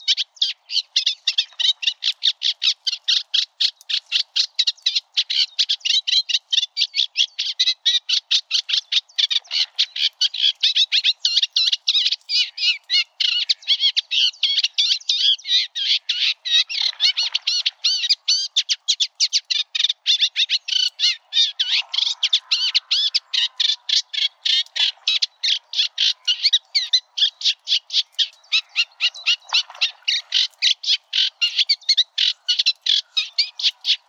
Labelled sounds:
Eurasian Reed Warbler (Acrocephalus scirpaceus)
- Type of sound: song